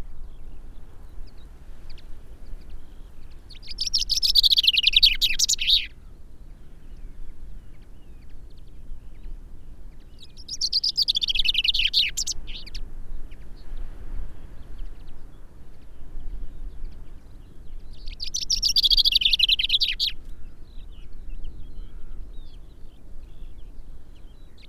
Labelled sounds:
Common Chaffinch (Fringilla coelebs)
- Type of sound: song